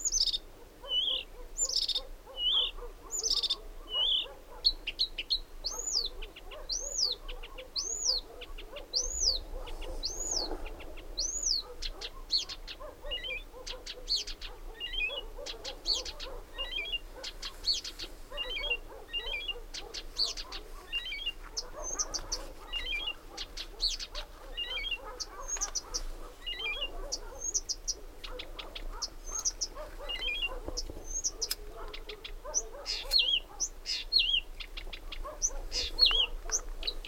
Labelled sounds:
Blyth's Reed Warbler (Acrocephalus dumetorum)
- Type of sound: song